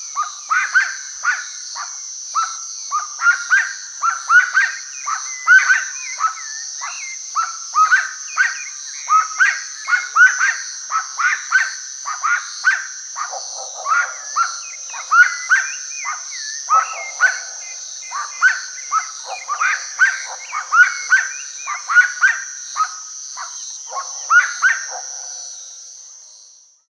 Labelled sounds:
Slaty-breasted Wood Rail (Aramides saracura)
- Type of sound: song